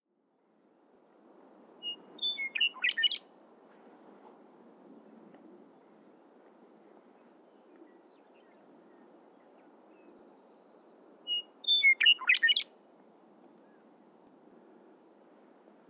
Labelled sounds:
Western Meadowlark (Sturnella neglecta)
- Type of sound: song
- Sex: male
- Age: adult
- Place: Carrizo Plain National Monument, Santa Margarita, San Luis Obispo County, California, United States
- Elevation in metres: 700
- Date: 2020-05-03 7:04